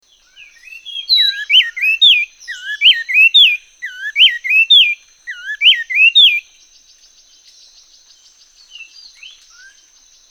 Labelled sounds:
White-breasted Wood Wren (Henicorhina leucosticta)
- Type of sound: song
- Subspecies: inornata
- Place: La Union Road, 6.5 km NW of Alto Tambo, Esmeraldas, Ecuador
- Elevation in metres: 680
- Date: 2011-07-31 06:20
- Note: natural vocalization; song from one of four birds in the area